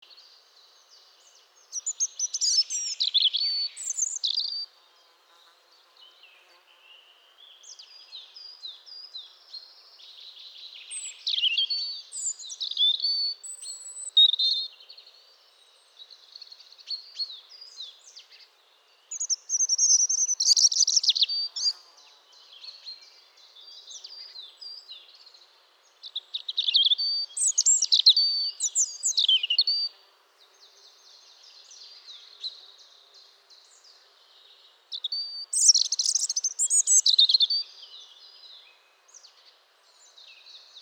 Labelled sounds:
European Robin (Erithacus rubecula)
- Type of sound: song
- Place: Val-Maravel, Drome, Rhone-Alpes, France
- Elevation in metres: 1300
- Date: 2013-06-14 08:30
- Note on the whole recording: 3 eme individu